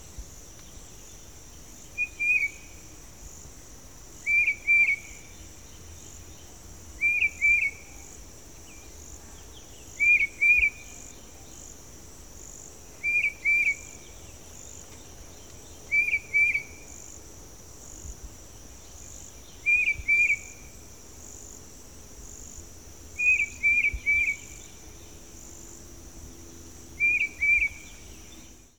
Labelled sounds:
Tufted Titmouse (Baeolophus bicolor)
- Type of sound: song